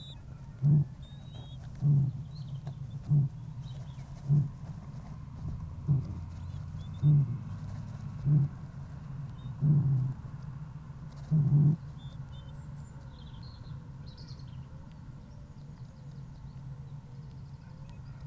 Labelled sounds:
Stock Dove (Columba oenas)
- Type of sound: call